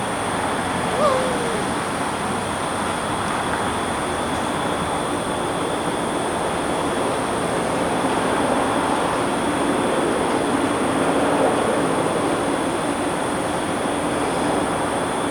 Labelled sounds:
Spotted Wood Owl (Strix seloputo)
- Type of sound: call
- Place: National University of Singapore, Singapore
- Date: 2021-08-25 22:27